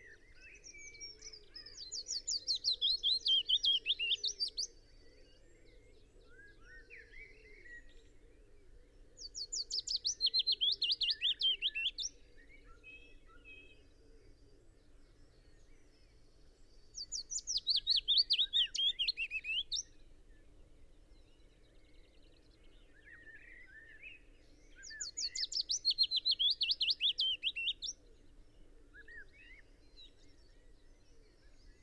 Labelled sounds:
Willow Warbler (Phylloscopus trochilus)
- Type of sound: song